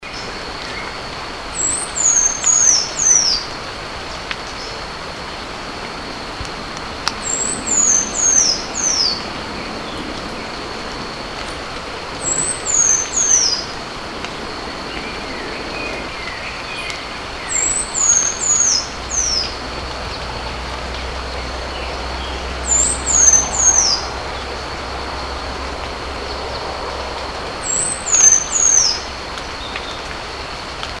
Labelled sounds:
Half-collared Sparrow (Arremon semitorquatus)
- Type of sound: song
- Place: Monte Alegre do Sul, São Paulo, Brazil
- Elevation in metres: 750
- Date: 2004-10-09